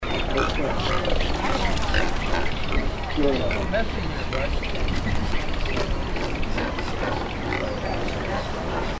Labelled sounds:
Double-crested Cormorant (Nannopterum auritum)
- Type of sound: begging call, call
- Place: Wakodahatchee Wetlands, Palm Beach Co., Florida, United States
- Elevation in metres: 10
- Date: 2013-04-12 10:30
- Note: Several birds including young looking like they were begging for food from some adults in a dead tree in the wetlands